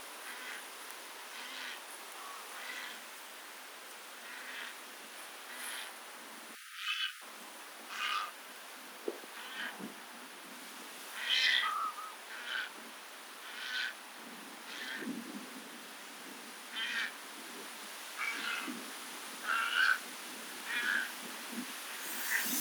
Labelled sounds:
Purple Heron (Ardea purpurea)
- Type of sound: alarm call, flight call
- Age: adult
- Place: Muggenbeet, Steenwijkerland, Overijssel, Netherlands
- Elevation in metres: 0
- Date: 2023-06-27 12:10
- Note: Bird flew in at a height of 30 meters, saw us, flew around calling and flew away again